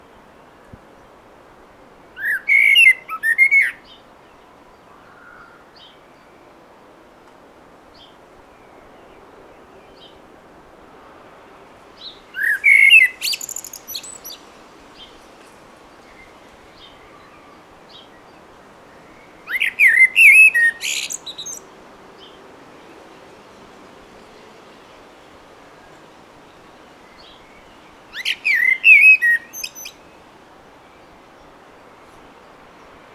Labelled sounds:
Common Blackbird (Turdus merula)
- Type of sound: song
- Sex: male
- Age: adult
- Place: Arrondissement de Poitiers (near Poitiers), Vienne, Nouvelle-Aquitaine, France
- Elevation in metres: 110
- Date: 2023-05-23 13:30